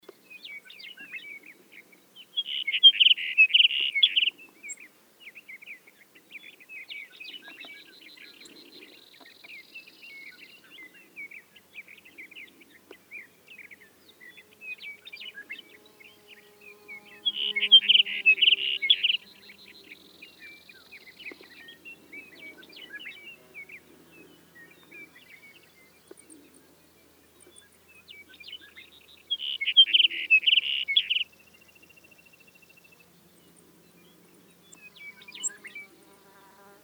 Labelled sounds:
Sagebrush Sparrow (Artemisiospiza nevadensis)
- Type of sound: song
- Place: ONeil Rd w. of Boies Res., Elko County, Nevada, United States
- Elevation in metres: 1800
- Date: 2019-06-13 08:23